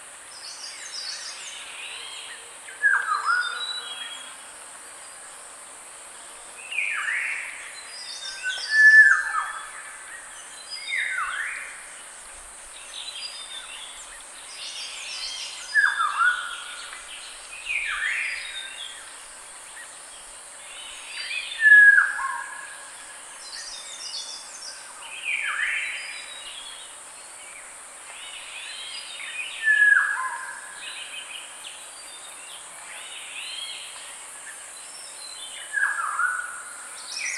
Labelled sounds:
Maroon Oriole (Oriolus traillii)
- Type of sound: song